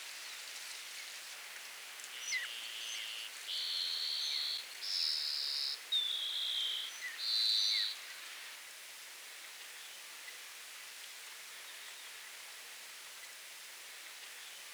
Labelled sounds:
Plain-colored Seedeater (Catamenia inornata)
- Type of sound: song
- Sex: male
- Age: adult
- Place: Laguna Negra, Via Nevado del Ruiz, Manizales, Caldas, Colombia
- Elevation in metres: 3850
- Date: 2022-08-06 16:15
- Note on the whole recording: DCB 854-5